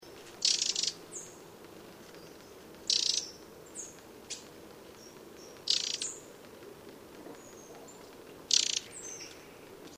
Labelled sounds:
Eurasian Wren (Troglodytes troglodytes)
- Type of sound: call
- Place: Esparreguera, Baix Llobregat, Catalunya, Spain
- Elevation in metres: 240
- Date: 2020-12-13 10:30